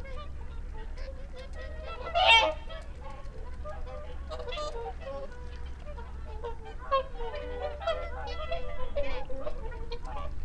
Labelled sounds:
Whooper Swan (Cygnus cygnus)